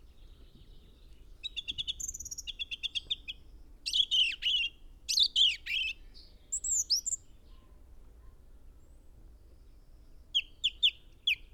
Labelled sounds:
Song Thrush (Turdus philomelos)
- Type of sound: song